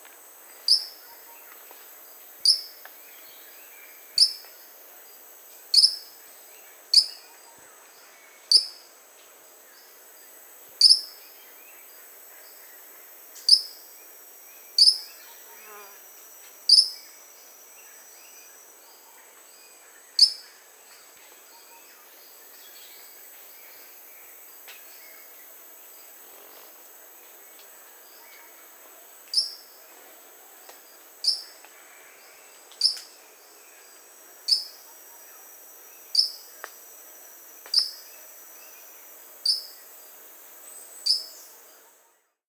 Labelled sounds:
Black-capped Pygmy Tyrant (Myiornis atricapillus)
- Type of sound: call
- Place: Achiote, Colón, Panama
- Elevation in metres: 10
- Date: 2019-02-13 09:30